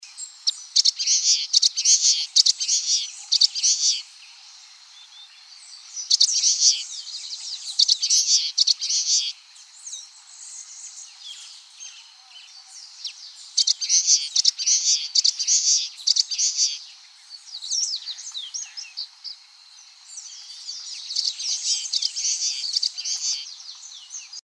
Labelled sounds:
Common Waxbill (Estrilda astrild)
- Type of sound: Song
- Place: Inhotim, Brumadinho, Minas Gerais State, Brazil
- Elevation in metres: 755
- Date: 2008-01-23